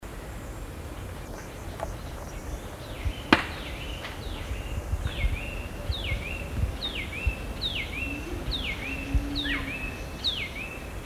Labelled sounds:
Makira Cicadabird (Edolisoma salomonis)
- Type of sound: call, song
- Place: Tawaitara 3 km E Kirakira, Makira, Solomon Islands
- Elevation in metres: 20
- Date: 2006-11-24 07:30
- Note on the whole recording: Tape ref. B 368-372, 373-376, 381-384, 390-394